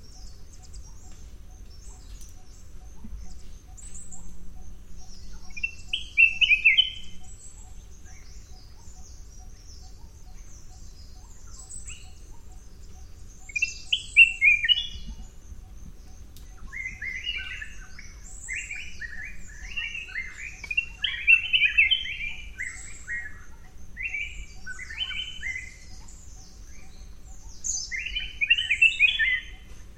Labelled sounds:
Flame-throated Bulbul (Rubigula gularis)
- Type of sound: call